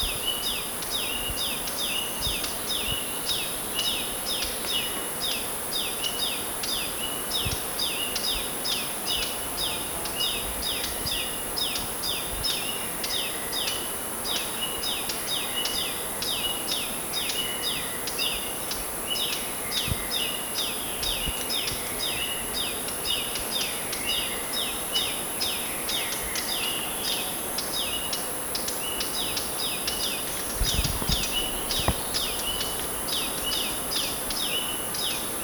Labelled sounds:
Rufous-winged Sunbird (Cinnyris rufipennis)
- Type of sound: call